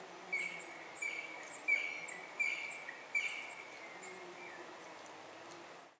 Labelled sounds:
Black Woodpecker (Dryocopus martius)
- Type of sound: call
- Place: Stolowe Mts NP (near Radków), Kłodzko County, Lower Silesian Voivodeship, Poland
- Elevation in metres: 500
- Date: 2024-02-29 16:45